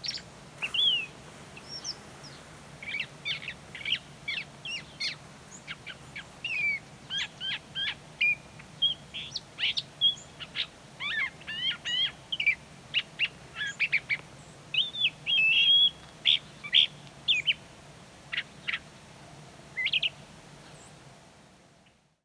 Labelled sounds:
Crissal Thrasher (Toxostoma crissale)
- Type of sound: song